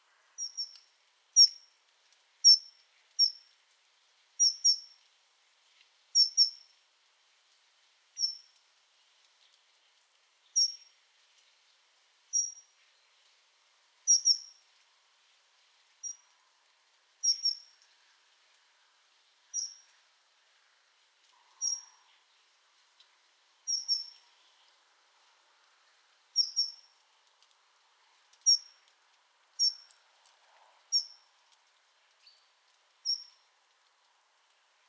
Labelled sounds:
Dunnock (Prunella modularis)
- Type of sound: alarm call, call
- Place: Les Bréviaires, Yvelines, Île-de-France, France
- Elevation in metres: 170
- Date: 2018-12-25 09:30